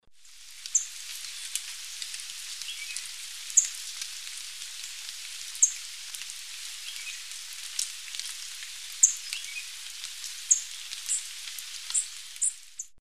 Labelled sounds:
Slate-throated Whitestart (Myioborus miniatus)
- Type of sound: call
- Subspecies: ballux
- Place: Pichincha: Mindo area, Ecuador
- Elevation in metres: 1600